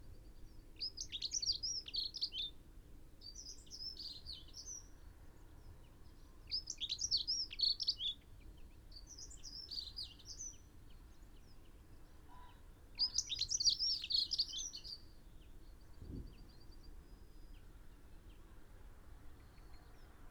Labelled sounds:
Dunnock (Prunella modularis)
- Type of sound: song